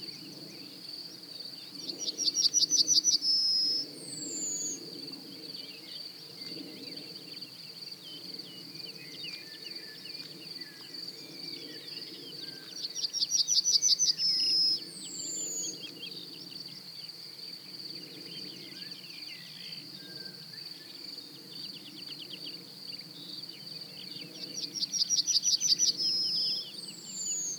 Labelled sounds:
Yellowhammer (Emberiza citrinella)
- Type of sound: song